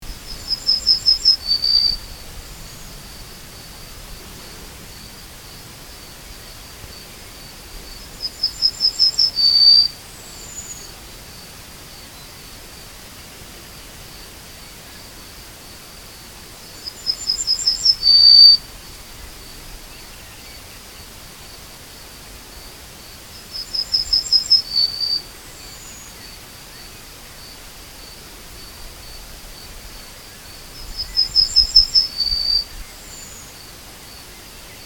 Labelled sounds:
Yellowhammer (Emberiza citrinella)
- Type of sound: song
- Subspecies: erythrogenys
- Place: Svinar, Strelcha, Pazardzhik Province, Bulgaria
- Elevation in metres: 800
- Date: 2015-06-23 18:41